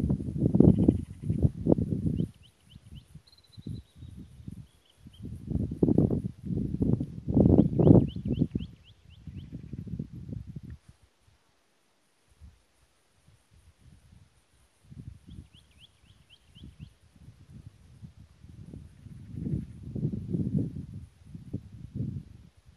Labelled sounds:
Western Rock Nuthatch (Sitta neumayer)
- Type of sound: song